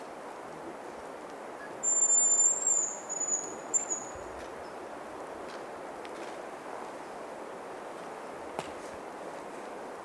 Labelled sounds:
Hazel Grouse (Tetrastes bonasia)
- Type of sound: song
- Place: Kuusamo, Koillismaa, Northern Ostrobothnia, Finland
- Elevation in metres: 170
- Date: 2019-05-22 08:15
- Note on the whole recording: ME66 + H5. +10dB. HP Filter